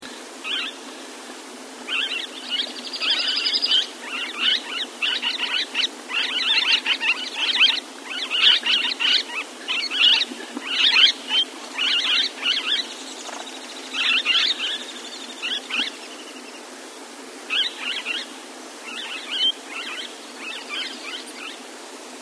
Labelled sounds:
Barred Parakeet (Bolborhynchus lineola)
- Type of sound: flight call
- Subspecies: tigrinus
- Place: Old rd Cochabamba - V. Tunari, Camp 1; Carrasco NP, Cochabamba, Bolivia
- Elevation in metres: 2500
- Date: 1996-06-27 6:50